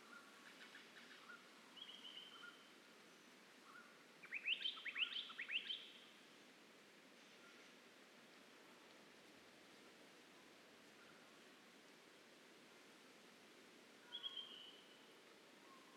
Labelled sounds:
White-plumed Honeyeater (Ptilotula penicillata)